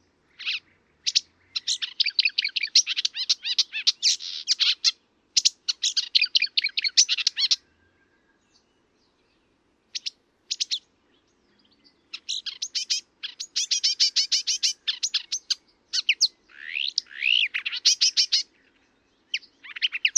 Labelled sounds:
Marsh Warbler (Acrocephalus palustris)
- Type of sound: song